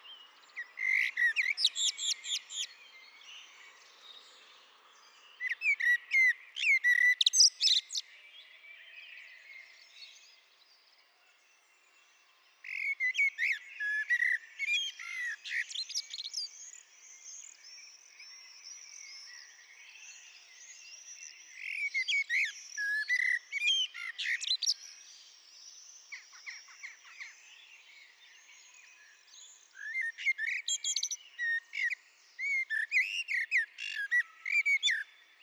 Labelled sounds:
Common Blackbird (Turdus merula)
- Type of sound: song
- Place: Arrondissement de Rouen (near Rives-en-Seine), Seine-Maritime, Normandie, France
- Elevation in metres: 10
- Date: 2022-05-20 21:50